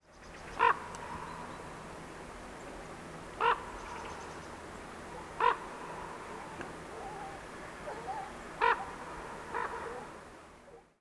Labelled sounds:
Northern Raven (Corvus corax)
- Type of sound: flight call
- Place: Penne, Tarn, Occitanie, France
- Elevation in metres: 300
- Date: 2017-01-22 11:35